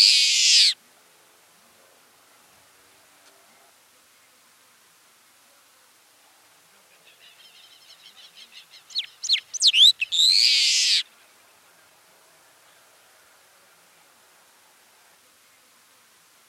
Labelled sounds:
Long-tailed Meadowlark (Leistes loyca)
- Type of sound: song